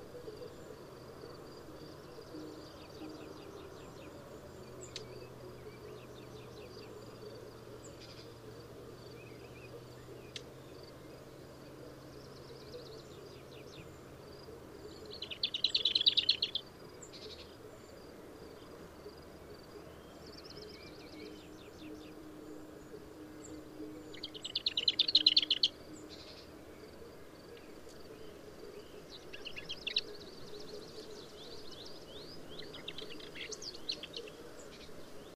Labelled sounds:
Lesser Whitethroat (Sylvia curruca)